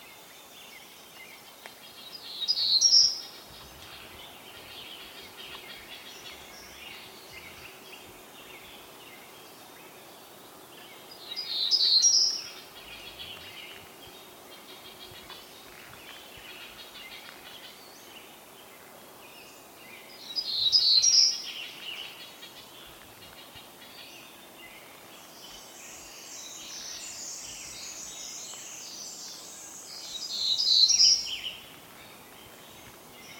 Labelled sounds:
Black-throated Grey Warbler (Setophaga nigrescens)
- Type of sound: song
- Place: Larry Scott Trail/Discovery Rd Pond, Port Townsend, Jefferson County, Washington, United States
- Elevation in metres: 30
- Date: 2021-05-14 08:30